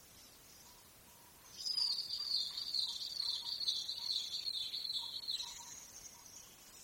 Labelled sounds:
Long-tailed Broadbill (Psarisomus dalhousiae)
- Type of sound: song
- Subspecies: cyanicauda
- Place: (Phnom Aoral) ឃុំ ត្រពាំងជោ, ស្រុកឱរ៉ាល់, ខេត្តកំពង់ស្ពឺ, Cambodia
- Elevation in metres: 1700
- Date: 2015-02-14 11:00